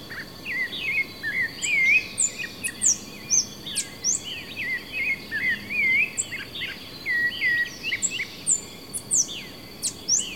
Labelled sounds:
Rufous-bellied Thrush (Turdus rufiventris)
- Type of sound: song